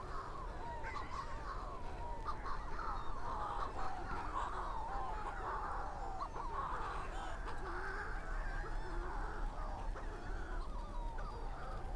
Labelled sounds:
Manx Shearwater (Puffinus puffinus)
- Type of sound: call